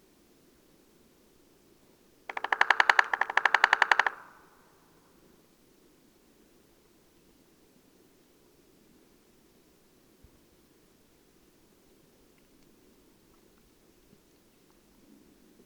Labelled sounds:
Eurasian Three-toed Woodpecker (Picoides tridactylus)
- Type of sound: drumming